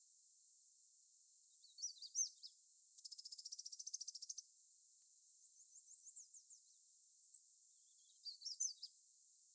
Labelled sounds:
Magnolia Warbler (Setophaga magnolia)
- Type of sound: song
- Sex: male
- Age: adult
- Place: Amargosa Valley, Nye County, Nevada, United States
- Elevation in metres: 650
- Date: 2023-06-05 07:35